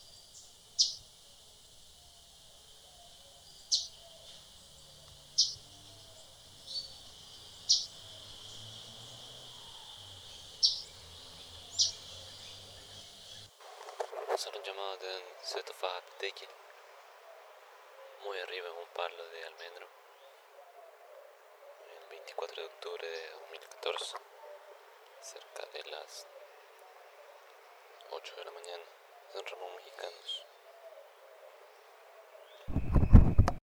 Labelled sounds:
Mangrove Warbler (Setophaga petechia)
- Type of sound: call